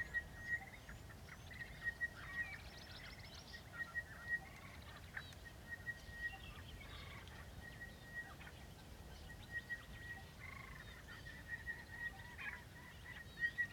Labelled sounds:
Crested Bellbird (Oreoica gutturalis)
- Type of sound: song